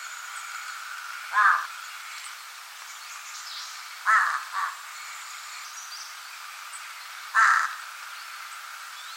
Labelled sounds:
Large-billed Crow (Corvus macrorhynchos)
- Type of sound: call
- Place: Narkanda, Shimla, Himachal Pradesh, India
- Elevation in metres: 2700
- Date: 2014-06-28 09:00